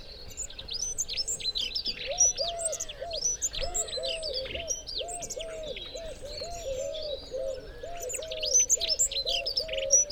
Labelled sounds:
Dunnock (Prunella modularis)